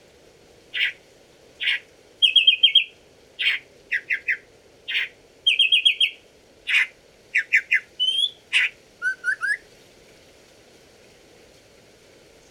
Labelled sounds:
Tuamotu Reed Warbler (Acrocephalus atyphus)
- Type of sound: song
- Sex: male
- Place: Tuamotus Islands, The Tuamotu and Gambier Islands, France
- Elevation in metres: 0
- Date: 2021-01-22 17:30